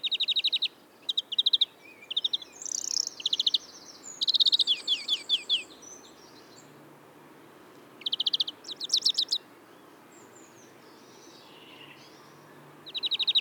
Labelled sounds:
European Greenfinch (Chloris chloris)
- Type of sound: song